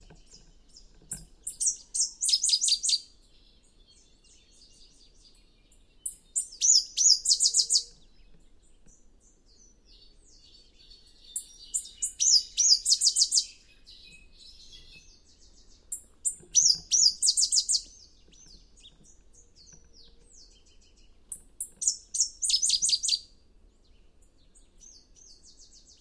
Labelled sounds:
Rusty-crowned Ground Sparrow (Melozone kieneri)
- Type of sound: song
- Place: El ocotal, Comala, Colima, Mexico
- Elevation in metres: 1400
- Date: 2016-08-22 08:00
- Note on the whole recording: wildtronics mono amplified dr05 monopod